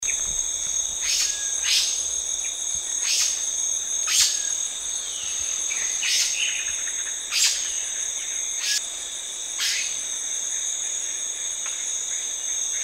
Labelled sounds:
Blue-billed Malimbe (Malimbus nitens)
- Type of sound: call
- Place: Korup National Park, Cameroon
- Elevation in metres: 100
- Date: 2012-03-30